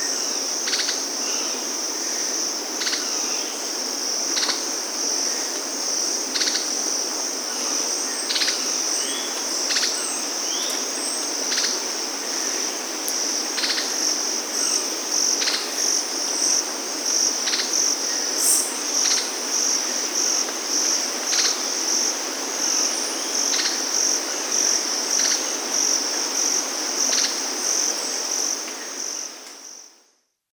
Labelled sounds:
Ocellated Woodcreeper (Xiphorhynchus ocellatus)
- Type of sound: call